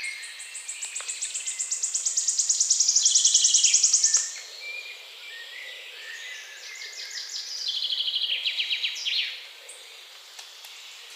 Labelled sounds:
Wood Warbler (Phylloscopus sibilatrix)
- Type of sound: song